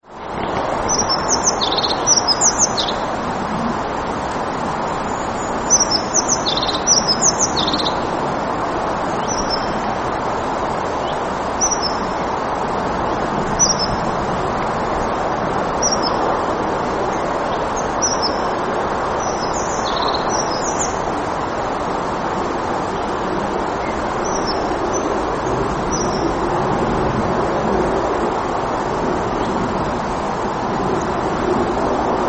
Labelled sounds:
European Crested Tit (Lophophanes cristatus)
- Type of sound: call, song
- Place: Great Britain, Highland Council, Scotland, United Kingdom
- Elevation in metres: 240
- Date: 2021-05-21 18:40